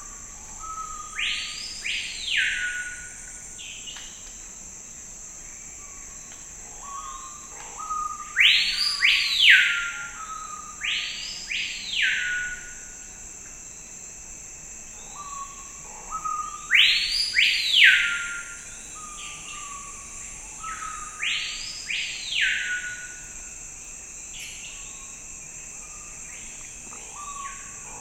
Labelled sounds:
Screaming Piha (Lipaugus vociferans)
- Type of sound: song